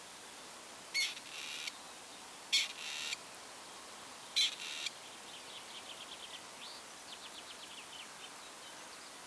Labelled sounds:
Grey Partridge (Perdix perdix)
- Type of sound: song
- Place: Davron, Yvelines, Île-de-France, France
- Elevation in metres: 110
- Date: 2020-04-09 03:00